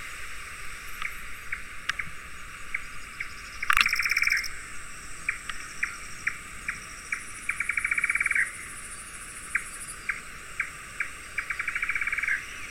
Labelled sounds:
Indian Nightjar (Caprimulgus asiaticus)
- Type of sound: call